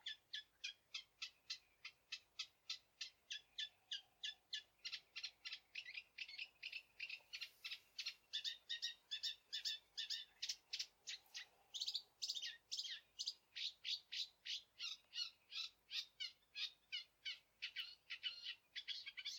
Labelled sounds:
Eurasian Reed Warbler (Acrocephalus scirpaceus)
- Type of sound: song